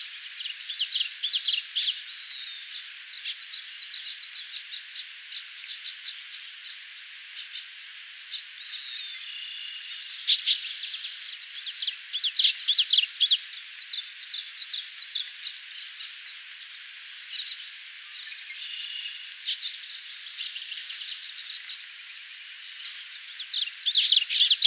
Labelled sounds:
Common Yellowthroat (Geothlypis trichas)
- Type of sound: song